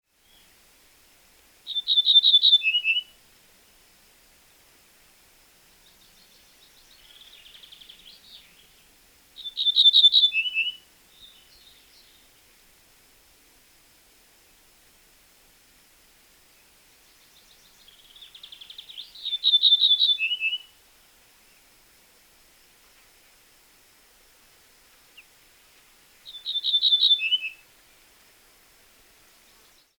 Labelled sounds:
Ortolan Bunting (Emberiza hortulana)
- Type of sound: song
- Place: El Barco de Ávila - Piedrahíta (Alto Tormes y Valle del Corneja) (near Hoyos del Espino), Ávila, Castilla y León, Spain
- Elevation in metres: 1600
- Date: 2017-05-01 09:00
- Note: Same bird as XC379610